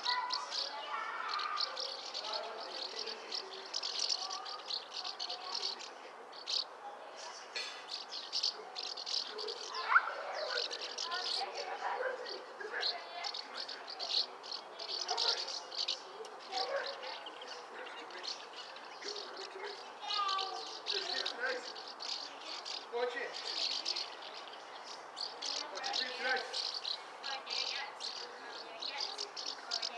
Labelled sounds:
Common House Martin (Delichon urbicum)
- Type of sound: flight call